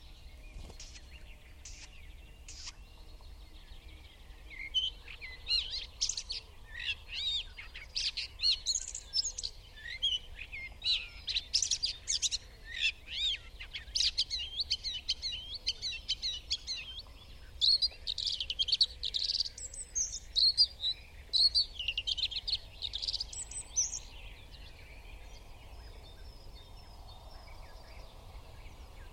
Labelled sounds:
Red-backed Shrike (Lanius collurio)